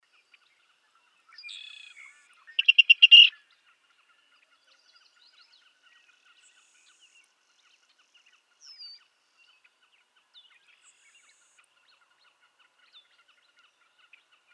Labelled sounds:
Virginia Rail (Rallus limicola)
- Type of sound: call
- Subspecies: limicola
- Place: Rocky View County, Division No. 6, Alberta, Canada
- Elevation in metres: 1300
- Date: 2014-06-08 21:46
- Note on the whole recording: Horse Creek marshes interval altered after 1:56 2nd recording of this individual